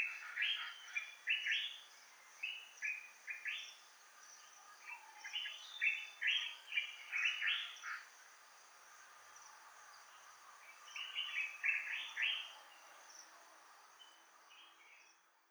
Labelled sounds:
Common Bulbul (Pycnonotus barbatus)
- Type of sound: song